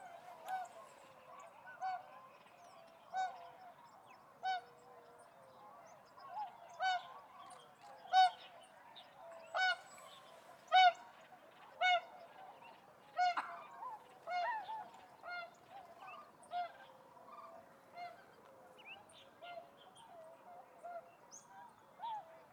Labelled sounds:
Tundra Swan (Cygnus columbianus)
- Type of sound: call, flight call
- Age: adult
- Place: Wuxing Farm, Nanchang, Jiangxi, China
- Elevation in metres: 20
- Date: 2023-12-14 08:02